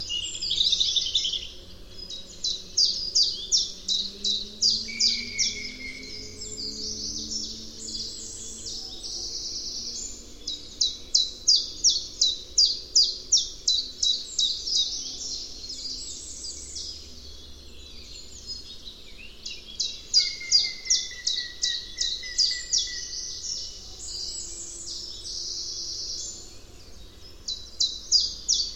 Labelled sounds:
Grey-headed Woodpecker (Picus canus)
- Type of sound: song
- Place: Mare aux Fées, Fontainebleau, Seine-et-Marne, Île-de-France, France
- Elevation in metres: 130
- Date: 1990-03-18 8:10